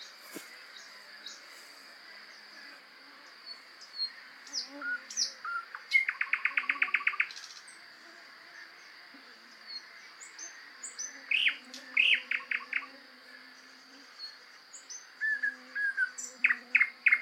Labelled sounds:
Thrush Nightingale (Luscinia luscinia)
- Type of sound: song